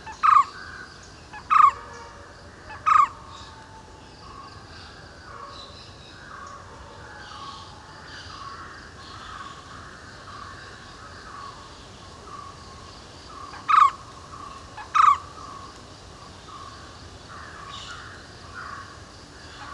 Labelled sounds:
White-cheeked Barbet (Psilopogon viridis)
- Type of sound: song